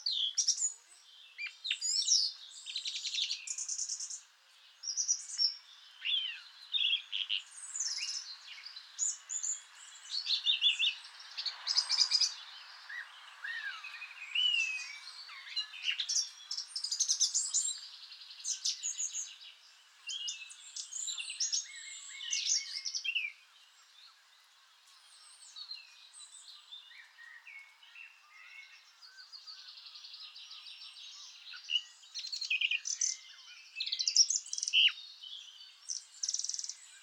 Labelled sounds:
Song Thrush (Turdus philomelos)
- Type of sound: aberrant, imitation, song
- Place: Kerhinet (near Saint-Lyphard), Loire-Atlantique, Pays de la Loire, France
- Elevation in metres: 10
- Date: 2022-05-04 12:15
- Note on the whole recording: wildtronics mono amplified Tascam Dr05 l'oiseaux perché a quelques metres de moi, chantant..une grive draine ou muscicienne.. je n'en sais rien, pourtant si près. Peut etre pour ca, trop près. tête claire, gros points ronds sombres, un peu de roux sur le haut de la poitrine. de la taille d'un merle plus ou moins. Je pense a draine qui fait des imitations, jusqu'a de Song thrush.. Discus in XC and 4 persons converge in T philomelos id